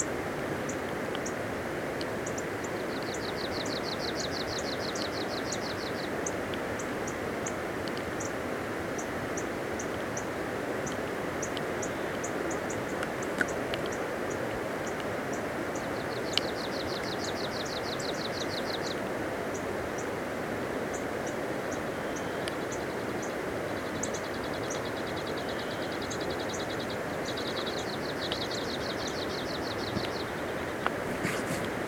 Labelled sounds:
Arctic Warbler (Phylloscopus borealis)
- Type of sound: song